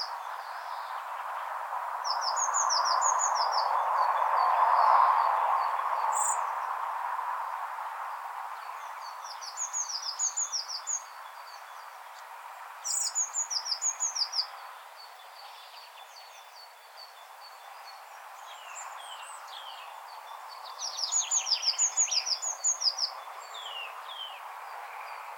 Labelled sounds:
Eurasian Blue Tit (Cyanistes caeruleus)